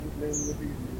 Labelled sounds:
Tree Pipit (Anthus trivialis)
- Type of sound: flight call
- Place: Tessenderlo, Limburg, Vlaanderen, Belgium
- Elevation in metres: 30
- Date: 2017-10-13 09:45